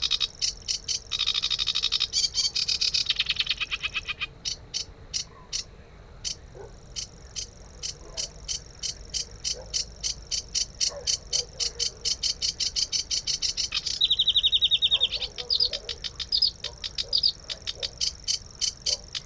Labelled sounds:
Sedge Warbler (Acrocephalus schoenobaenus)
- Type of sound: song